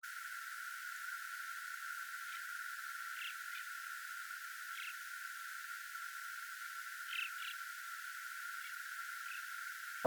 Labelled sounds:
Alpine Chough (Pyrrhocorax graculus)
- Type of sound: flight call
- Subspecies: graculus
- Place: Elbrusskiy rayon, Kabardino-Balkarskaya Republits, Russian Federation
- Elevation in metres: 2300
- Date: 2016-10-12 10:00